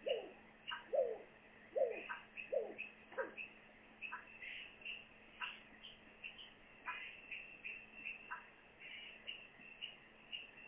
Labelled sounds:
Mottled Owl (Strix virgata)
- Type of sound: song